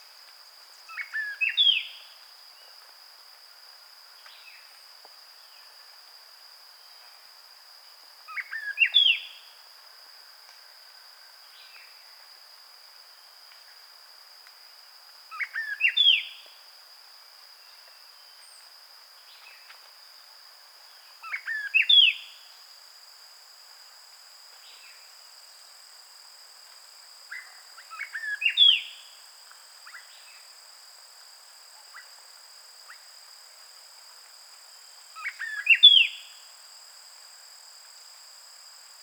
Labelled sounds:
Bar-winged Wood Wren (Henicorhina leucoptera)
- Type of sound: song
- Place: Reserva Forestal El Zarza, Provincia de Zamora Chinchipe, Ecuador
- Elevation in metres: 1600
- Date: 2022-02-21 07:30